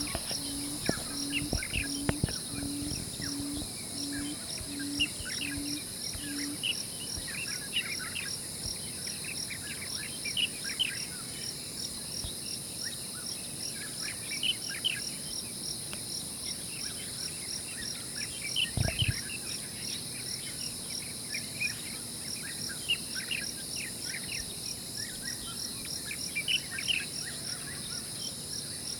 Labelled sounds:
Barred Buttonquail (Turnix suscitator)
- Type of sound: song
- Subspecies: rostratus
- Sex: female
- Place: Shanshang District, Tainan City, Taiwan
- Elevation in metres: 40
- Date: 2022-06-26 05:10
- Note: The very low frequency (270-370 Hz) continuing hooting of the Barred Buttonquail. Only got about 2/3 of its full song